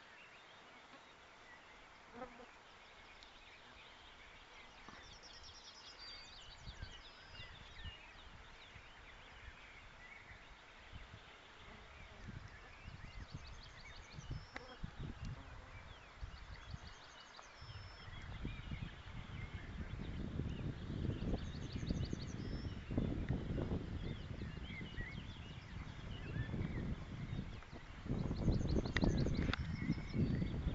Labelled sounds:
Yellowhammer (Emberiza citrinella)
- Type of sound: song